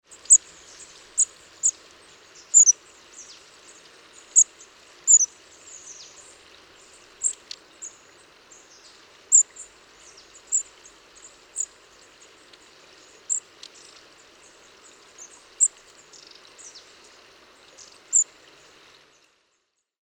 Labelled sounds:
Long-tailed Tit (Aegithalos caudatus)
- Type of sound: call
- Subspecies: caudatus
- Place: Gmina Olsztynek (near Swaderki), olsztyński, warmińsko-mazurskie, Poland
- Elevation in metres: 140
- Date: 2020-02-01 15:00
- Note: flock of feeding birds mostly on the ground by the stream